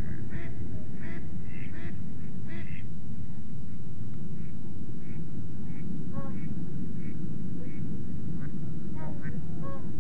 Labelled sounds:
Mallard (Anas platyrhynchos)
- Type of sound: call